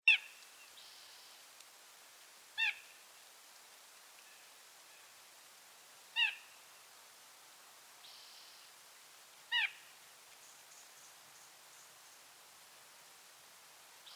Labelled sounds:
White-breasted Nuthatch (Sitta carolinensis)
- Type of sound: call
- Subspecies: aculeata
- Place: Arrastre Creek at 3N03, San Bernardino Mountains, San Bernardino, California, United States
- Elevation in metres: 1700
- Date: 2000-07-09